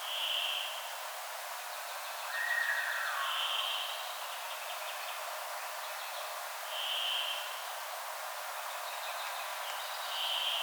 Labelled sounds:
Brambling (Fringilla montifringilla)
- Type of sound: call